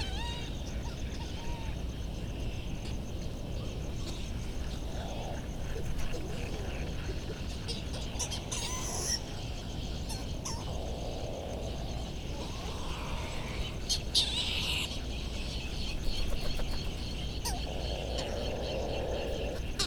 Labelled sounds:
Bonin Petrel (Pterodroma hypoleuca)